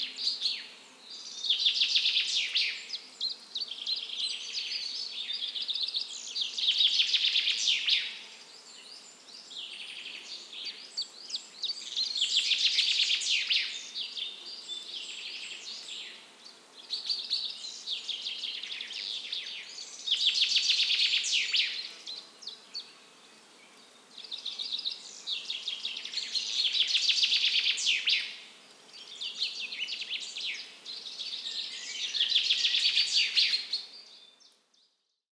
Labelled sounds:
Common Chaffinch (Fringilla coelebs)
- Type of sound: song